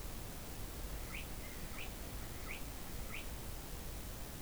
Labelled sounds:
Spotted Crake (Porzana porzana)
- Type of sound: song
- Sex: male
- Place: Horsham District (near Pulborough), West Sussex, England, United Kingdom
- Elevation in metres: 10
- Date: 2020-04-06 22:15